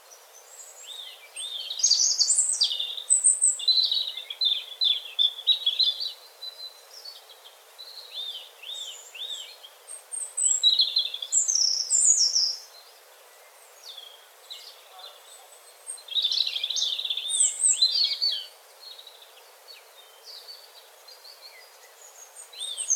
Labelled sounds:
European Robin (Erithacus rubecula)